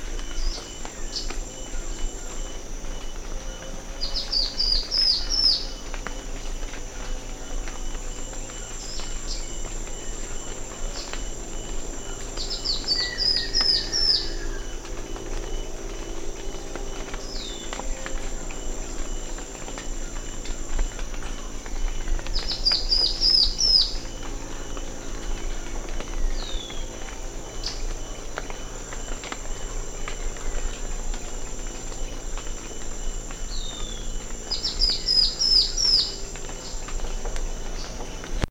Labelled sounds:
Black-throated Antbird (Myrmophylax atrothorax)